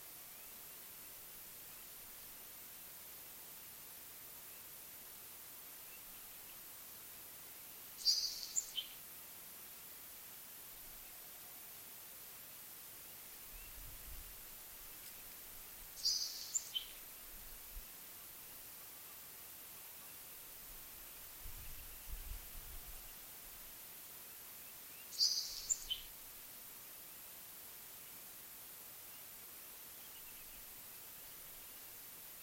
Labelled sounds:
Nelson's Sparrow (Ammospiza nelsoni)
- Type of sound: song